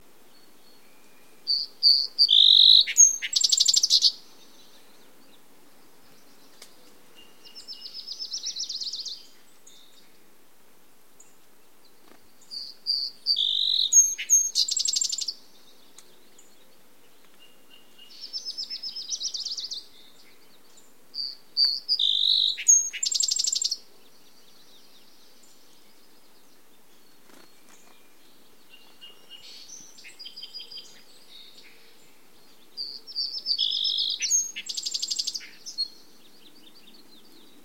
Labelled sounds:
Song Sparrow (Melospiza melodia)
- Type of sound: song
- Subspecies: fallax
- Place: Bill Williams River NWR, Arizona, United States
- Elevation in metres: 150
- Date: 2013-03-22 08:10
- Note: Singing from dense vegetation. Another individual singing in the background